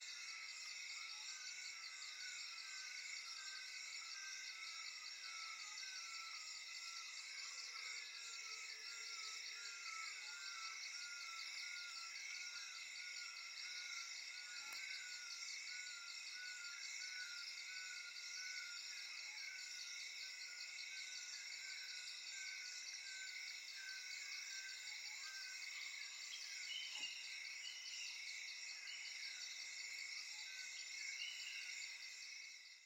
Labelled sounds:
Olive Long-tailed Cuckoo (Cercococcyx olivinus)
- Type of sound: song
- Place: Forêt d'Ebogo, Nyong-et-So, Cameroon
- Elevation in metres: 650
- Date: 2015-10-18 05:45
- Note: Singing at dawn across the river. Same birds as XC285472